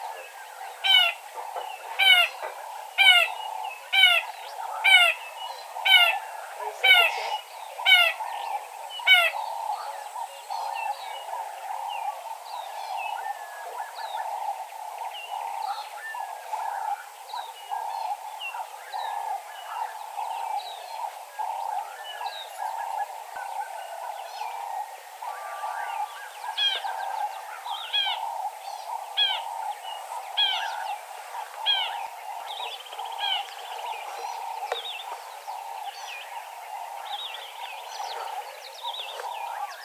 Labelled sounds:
Red-fronted Barbet (Tricholaema diademata)
- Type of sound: call
- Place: Ngorongoro, Arusha Region, Tanzania
- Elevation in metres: 1500
- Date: 2018-06-11 06:30